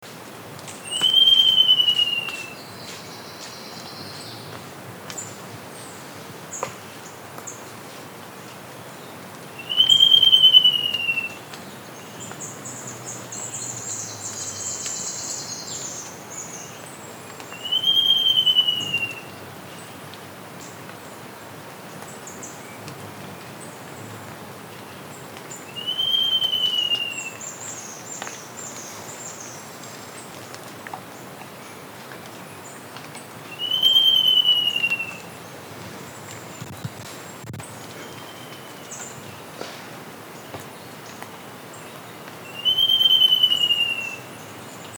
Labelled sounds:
Slaty-crowned Antpitta (Grallaricula nana)
- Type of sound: song
- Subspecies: occidentalis
- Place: R. N. Rio Blanco, Caldas, Colombia
- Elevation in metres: 2600
- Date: 2007-12-30 08:00